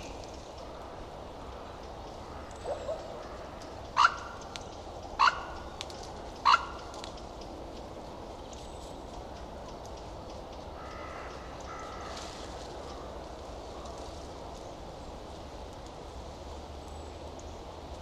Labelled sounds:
Carrion Crow (Corvus corone)
- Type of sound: call